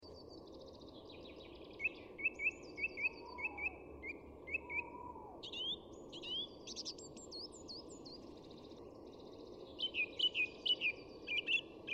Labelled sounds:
Tawny Owl (Strix aluco)
- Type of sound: song
- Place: Ternand, Rhône, Auvergne-Rhône-Alpes, France
- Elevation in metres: 650
- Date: 2019-04-13 07:30